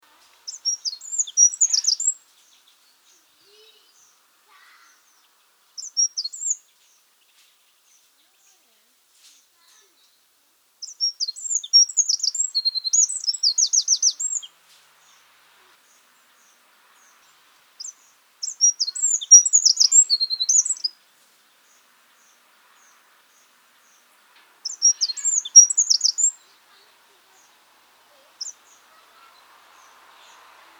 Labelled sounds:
Eurasian Wren (Troglodytes troglodytes)
- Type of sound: song
- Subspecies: kabylorum
- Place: Gorg Blau, Mallorca, Spain
- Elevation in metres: 750
- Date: 2019-08-09